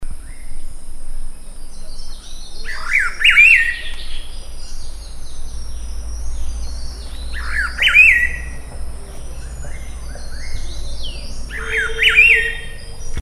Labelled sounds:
Malayan Laughingthrush (Trochalopteron peninsulae)
- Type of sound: song
- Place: Fraser's Hill, Pahang, Malaysia
- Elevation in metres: 1150
- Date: 2011-06-12 08:10